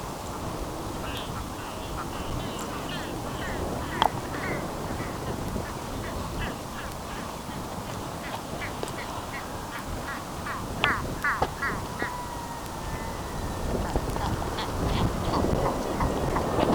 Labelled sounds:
Great Skua (Stercorarius skua)
- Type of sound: call, flight call
- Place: Eastern Region, Iceland
- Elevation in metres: 10
- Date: 2018-08-02 20:00